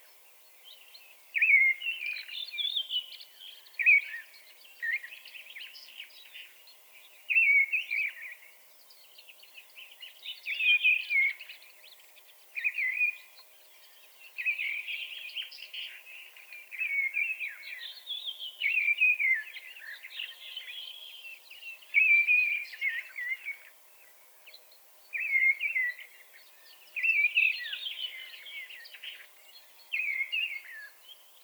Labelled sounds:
Mistle Thrush (Turdus viscivorus)
- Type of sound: song